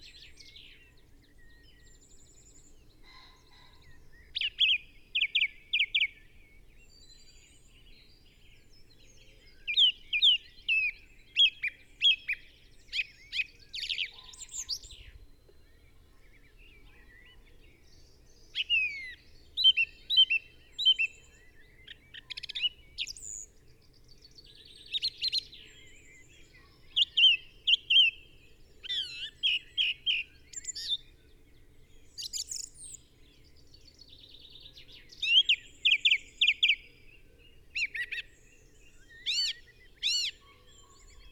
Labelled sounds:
Song Thrush (Turdus philomelos)
- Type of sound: song